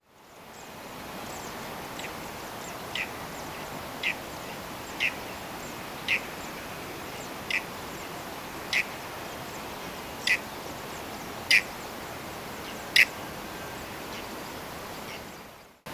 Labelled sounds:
Whiskered Tern (Chlidonias hybrida)
- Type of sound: flight call
- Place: Marjal dels Moros (Sagunt), Valencia, Comunidad Valenciana, Spain
- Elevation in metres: 0
- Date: 2020-06-11 07:53
- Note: Entorno de campos abandonados con árboles y arbustos aislados, en el perímetro del marjal